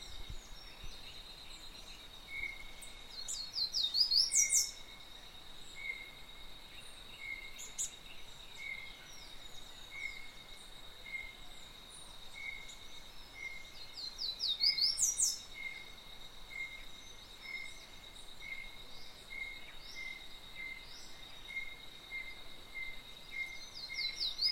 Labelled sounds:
Brown Tinamou (Crypturellus obsoletus)
- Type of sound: song